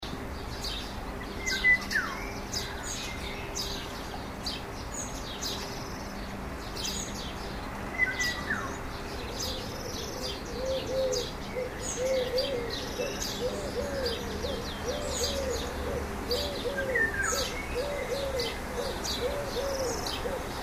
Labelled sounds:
Eurasian Golden Oriole (Oriolus oriolus)
- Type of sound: song
- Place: Lampertheim, Hessen, Germany
- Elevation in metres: 90
- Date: 2010-06-15 07:00
- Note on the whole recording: In a distant row of poplar trees. Sorry for first verse chopped off